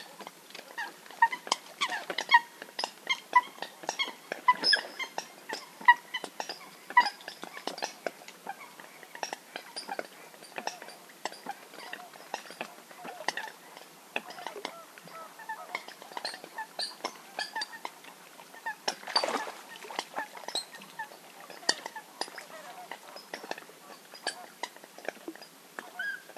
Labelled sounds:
Eurasian Coot (Fulica atra)
- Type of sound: call